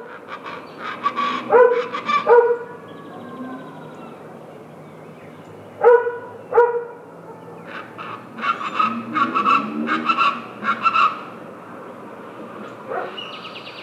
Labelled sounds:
Plain Chachalaca (Ortalis vetula)
- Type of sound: song